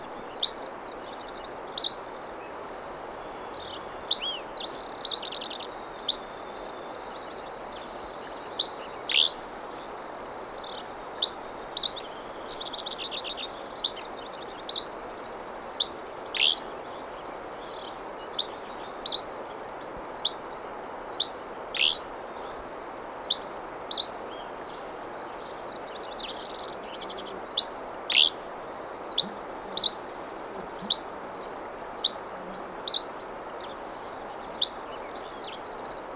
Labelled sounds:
American Dusky Flycatcher (Empidonax oberholseri)
- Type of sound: song
- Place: Island Lake Trail, Elko County, Nevada, United States
- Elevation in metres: 2800
- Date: 2016-06-28 04:30